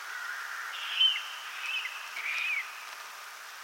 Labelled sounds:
Water Rail (Rallus aquaticus)
- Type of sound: nocturnal flight call
- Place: Nationalparkzentrum Wattenmeer (near Cuxhaven), Niedersachsen, Germany
- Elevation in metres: 10
- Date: 2023-05-21 01:30